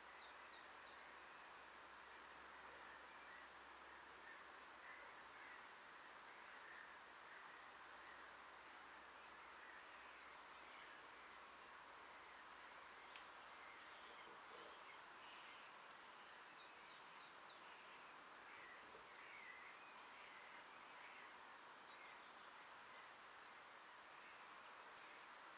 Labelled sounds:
Eurasian Penduline Tit (Remiz pendulinus)
- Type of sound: song